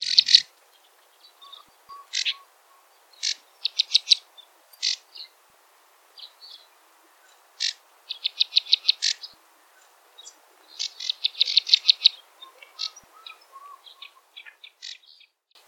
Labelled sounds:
Black-chested Prinia (Prinia flavicans)
- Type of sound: call
- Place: Emthanjeni Local Municipality, Bo-Karoo, Northern Cape, South Africa
- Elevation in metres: 1300
- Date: 2020-10-15 15:30